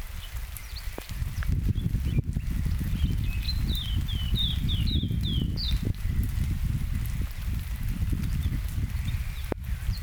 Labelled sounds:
Cape White-eye (Zosterops virens)
- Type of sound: call